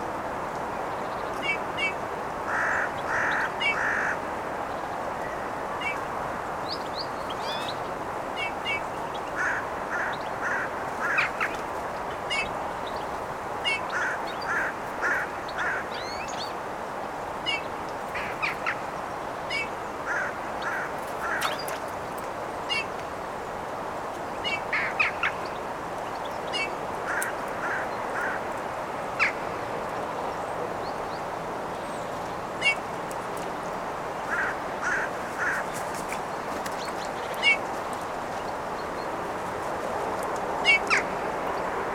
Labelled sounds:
Eurasian Bullfinch (Pyrrhula pyrrhula)
- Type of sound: call